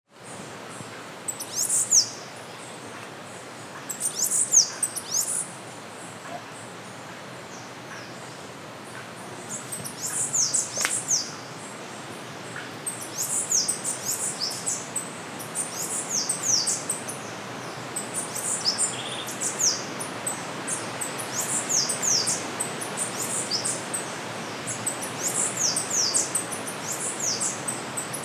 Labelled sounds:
Bananaquit (Coereba flaveola)
- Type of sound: song
- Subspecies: luteola
- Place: Asa Wright Nature Centre, Trinidad & Tobago
- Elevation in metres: 280
- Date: 2019-02-16 10:30
- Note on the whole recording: Natural song from a bird about 15m up in Erythrina tree over driveway in disturbed second growth forest